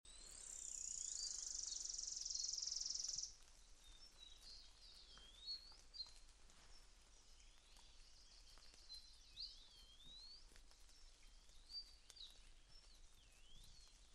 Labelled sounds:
Buff-barred Warbler (Phylloscopus pulcher)
- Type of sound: song
- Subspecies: pulcher
- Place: near summit, Emei Shan, Sichuan, China
- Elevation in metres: 2400
- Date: 2016-06-10 08:00
- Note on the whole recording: Singing from midstorey in a smallish fir tree